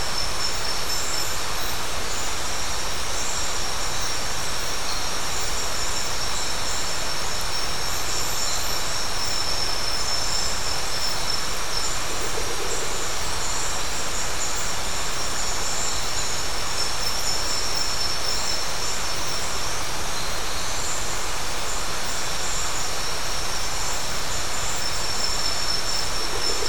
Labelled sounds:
Band-bellied Owl (Pulsatrix melanota)
- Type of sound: song